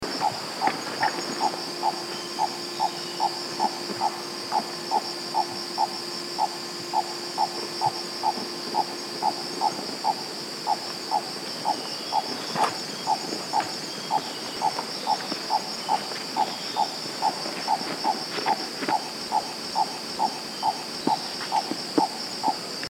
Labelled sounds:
Large-tailed Nightjar (Caprimulgus macrurus)
- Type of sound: song
- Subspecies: schlegelii
- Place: Babar, inland from Tepa, Maluku, Indonesia
- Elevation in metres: 50
- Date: 2013-10-27 04:23
- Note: Originally identified as Southern Boobook, which was seen by my companions in the tree where these calls seemed to be coming from, but these sounds most closely resemble other recordings of Large-tailed Nightjar